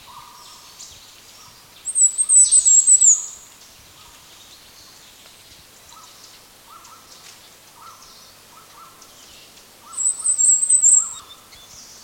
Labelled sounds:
Chestnut-crowned Warbler (Phylloscopus castaniceps)
- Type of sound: song
- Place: Doi Inthanon National Park, KM 37.5, Thailand
- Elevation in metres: 1700
- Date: 1986-01-28 10:00
- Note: One or two in lower-middle storey of forested gully below Mae Chaem Road